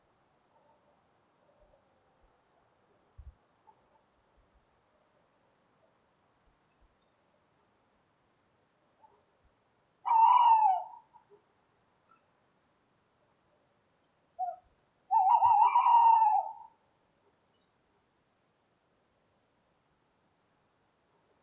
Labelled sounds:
Tawny Owl (Strix aluco)